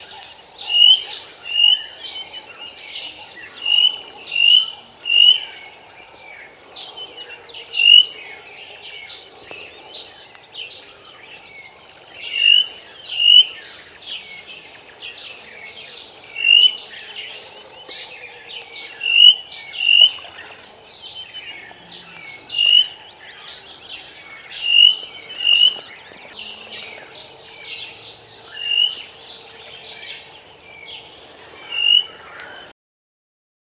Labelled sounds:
Barred Wren-Warbler (Calamonastes fasciolatus)
- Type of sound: call
- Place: Zaagkuildrift road to Kgomo-Kgomo, Gauteng, South Africa
- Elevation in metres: 1000
- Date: 2021-02-25 13:30